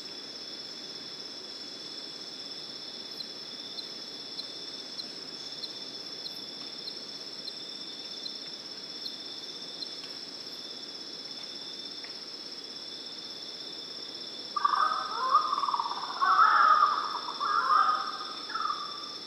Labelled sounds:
Orange-footed Scrubfowl (Megapodius reinwardt)
- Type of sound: song